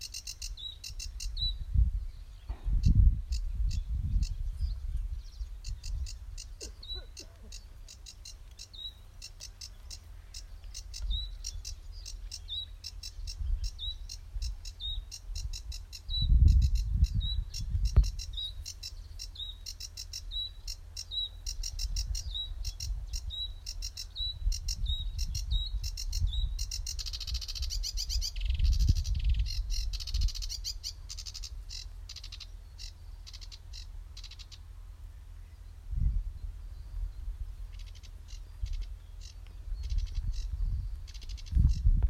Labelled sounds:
Sedge Warbler (Acrocephalus schoenobaenus)
- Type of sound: song